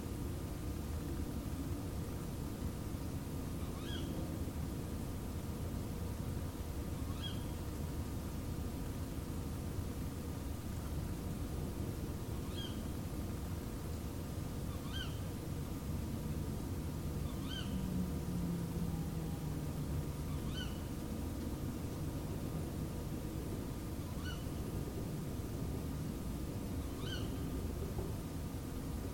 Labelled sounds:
Tawny Owl (Strix aluco)
- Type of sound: call